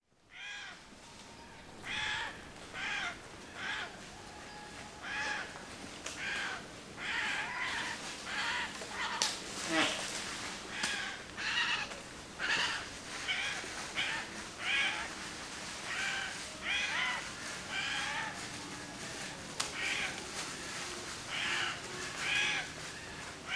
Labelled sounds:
Eurasian Jay (Garrulus glandarius)
- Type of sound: call
- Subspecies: cervicalis
- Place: Ain Soltane, Ghardimaou, Gouvernorat de Jendouba, Tunisia
- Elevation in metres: 750
- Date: 2015-11-13 08:30
- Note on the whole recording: A small group in oak trees, above a flock of sheep